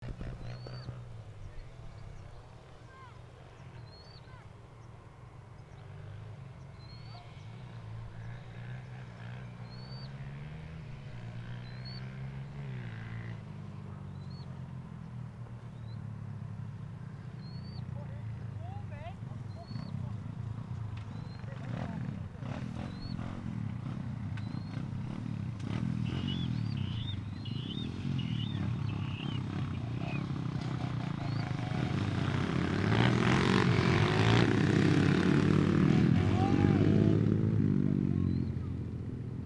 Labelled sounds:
Water Rail (Rallus aquaticus)
- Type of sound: begging call, call
- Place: Aberdeen, Aberdeen City, Scotland, United Kingdom
- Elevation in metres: 0
- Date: 2015-08-20 17:00
- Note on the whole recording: Begging calls and calls of adults with a backdrop of swearing kids on motorbikes